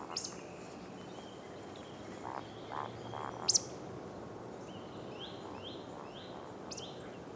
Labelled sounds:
Eurasian Woodcock (Scolopax rusticola)
- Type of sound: flight call, song
- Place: Mons, Hainaut, Wallonie, Belgium
- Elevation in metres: 60
- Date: 2021-07-06 22:40
- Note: Calling in flight over a clearing. ME66 + Mixpre 3, not edited